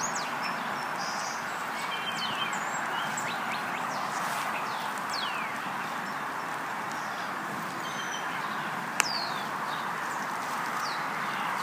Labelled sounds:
Song Sparrow (Melospiza melodia)